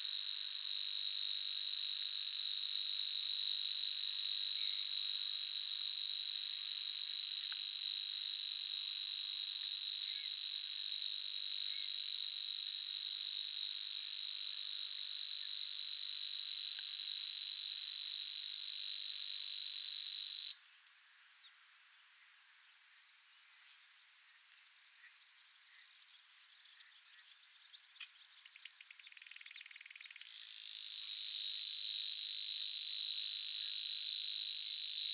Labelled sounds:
Savi's Warbler (Locustella luscinioides)
- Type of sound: song
- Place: Landkreis Vorpommern-Greifswald (near Murchin), Mecklenburg-Vorpommern, Germany
- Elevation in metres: 0
- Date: 2020-07-18 06:30